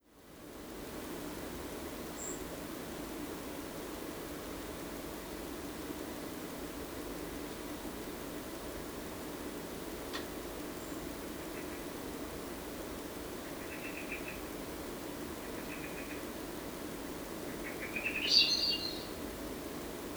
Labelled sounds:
Common Blackbird (Turdus merula)
- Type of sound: alarm call, call
- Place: Dirigentvägen, Sweden
- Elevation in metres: 30
- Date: 2023-01-24 04:20